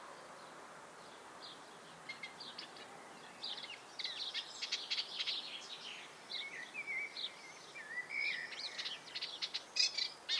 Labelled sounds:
Eurasian Reed Warbler (Acrocephalus scirpaceus)
- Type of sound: song